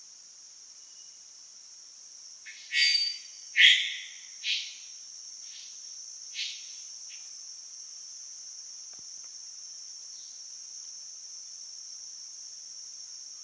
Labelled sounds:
Three-wattled Bellbird (Procnias tricarunculatus)
- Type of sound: song